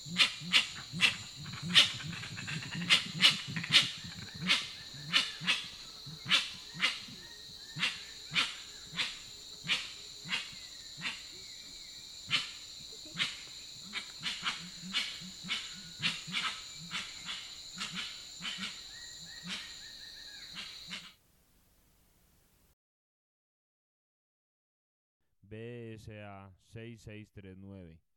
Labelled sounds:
Grey-winged Trumpeter (Psophia crepitans)